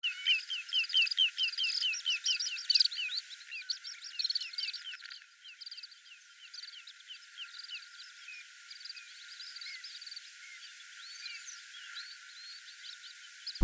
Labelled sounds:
Temminck's Stint (Calidris temminckii)
- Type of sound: call
- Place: Kazaly District, Kyzylorda Province, Kazakhstan
- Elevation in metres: 90
- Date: 2014-05-16 06:00